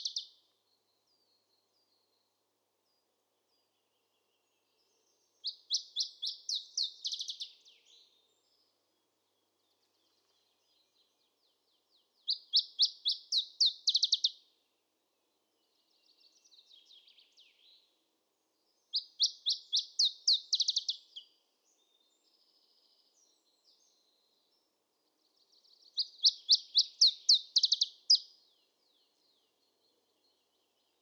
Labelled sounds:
Iberian Chiffchaff (Phylloscopus ibericus)
- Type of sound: song